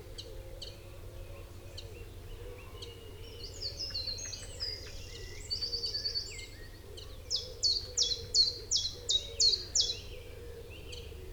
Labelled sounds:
Common Chiffchaff (Phylloscopus collybita)
- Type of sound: song